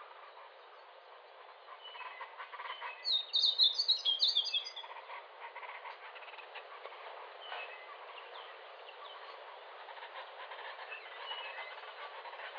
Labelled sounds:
Blue Bunting (Cyanocompsa parellina)
- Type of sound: song